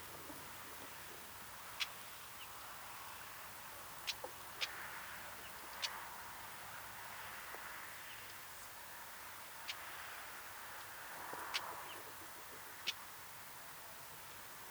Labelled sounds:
Booted Warbler (Iduna caligata)